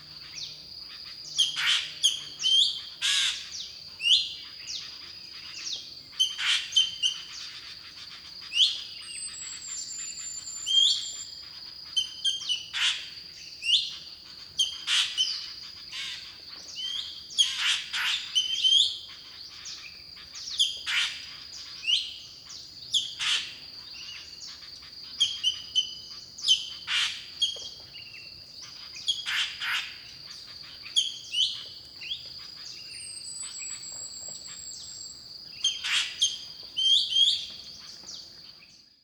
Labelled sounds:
Hair-crested Drongo (Dicrurus hottentottus)
- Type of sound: song